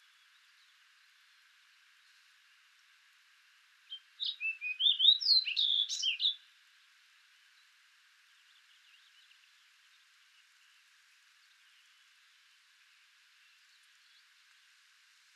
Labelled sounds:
Slate-colored Fox Sparrow (Passerella schistacea)